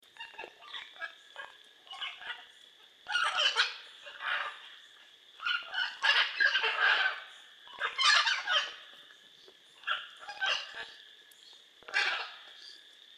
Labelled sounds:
Blue-and-yellow Macaw (Ara ararauna)
- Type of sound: call
- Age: adult
- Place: Barba Azul Nature Reserve, Beni, Bolivia
- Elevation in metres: 150
- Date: 2021-11-17 08:13
- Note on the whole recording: two birds perched; nice, close vocalizations overtaken by Black Howler Monkeys